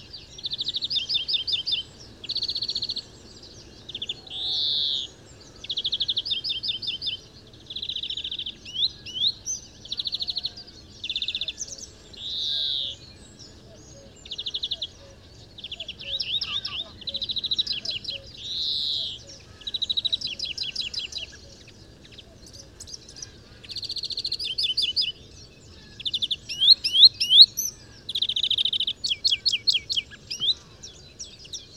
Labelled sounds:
European Greenfinch (Chloris chloris)
- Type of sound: song